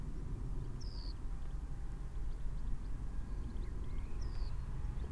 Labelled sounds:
Corn Bunting (Emberiza calandra)
- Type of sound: alarm call, call
- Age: adult
- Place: Ins, Canton Bern, Switzerland
- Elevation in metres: 430
- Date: 2023-04-30
- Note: Registered as "contact" call in our database